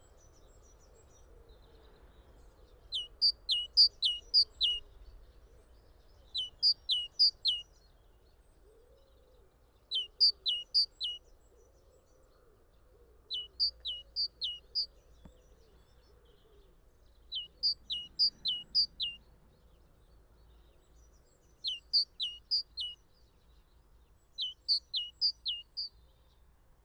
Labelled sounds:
Great Tit (Parus major)
- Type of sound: call